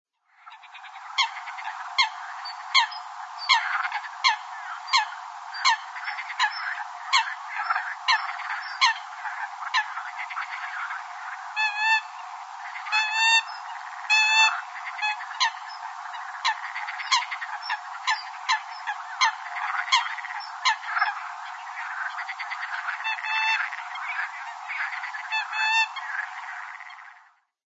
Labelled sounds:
Eurasian Coot (Fulica atra)
- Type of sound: call
- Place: Naardermeer, Naarden, Netherlands
- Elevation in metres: 0
- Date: 2005-07-08
- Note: when heard at night the trumpet call is sometimes mistaken for other species such as owls